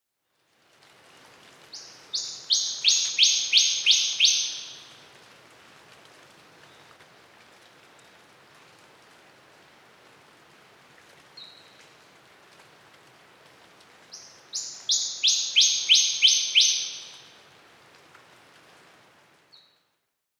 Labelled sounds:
Rufous Scrubbird (Atrichornis rufescens)
- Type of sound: song
- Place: Werrikimbe National Park, Australia
- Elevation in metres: 1100
- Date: 2016-07-18 07:00